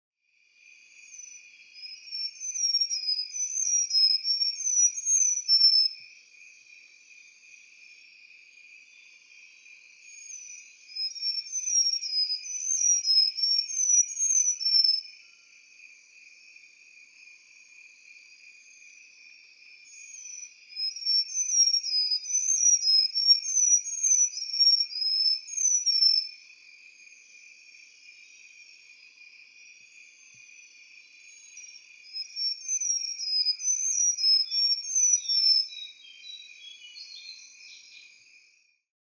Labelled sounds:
Rufous-browed Flycatcher (Anthipes solitaris)